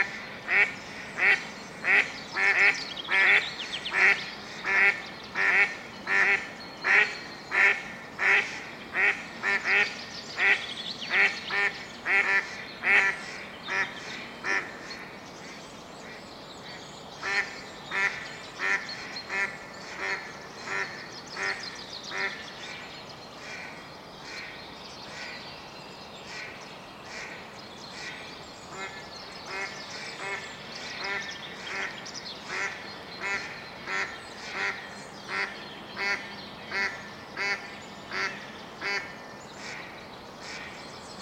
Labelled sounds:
Mallard (Anas platyrhynchos)
- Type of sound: call